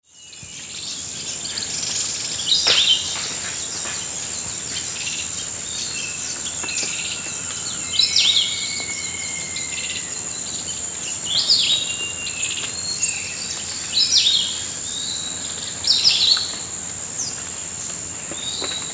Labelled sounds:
Lesser Greenlet (Pachysylvia decurtata)
- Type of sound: song
- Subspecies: minor
- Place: Esmeraldas: 23 road km NNW Alto Tambo, 2 km N main road, Ecuador
- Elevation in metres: 250
- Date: 2002-02-15